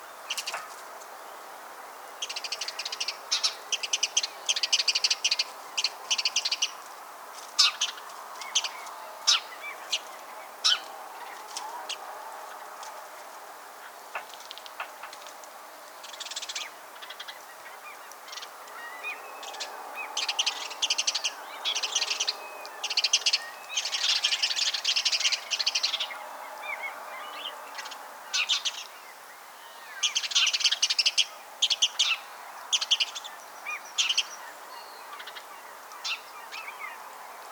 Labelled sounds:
House Sparrow (Passer domesticus)
- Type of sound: call, song
- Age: adult
- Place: Straumsbukta SNI, Norway
- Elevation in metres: 10
- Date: 2021-04-25 06:00
- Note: SD Mixpre3 II Mystery resolved